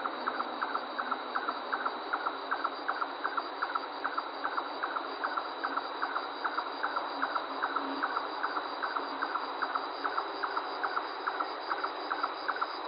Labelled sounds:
Red-necked Nightjar (Caprimulgus ruficollis)
- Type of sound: song